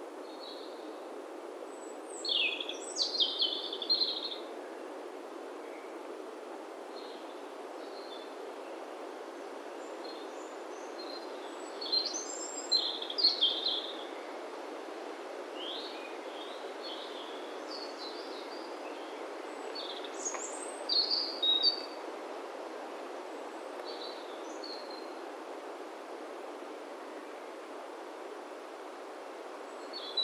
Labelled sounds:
European Robin (Erithacus rubecula)
- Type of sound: song